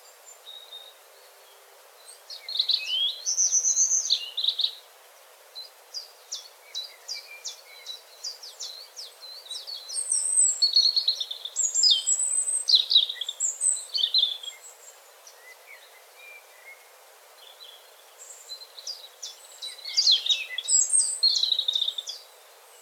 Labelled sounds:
European Robin (Erithacus rubecula)